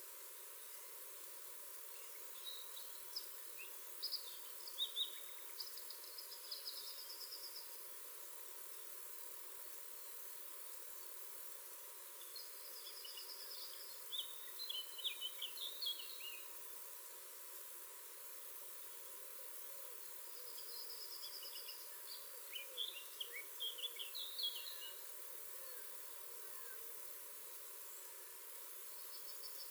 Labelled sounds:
Eurasian Blackcap (Sylvia atricapilla)
- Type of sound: song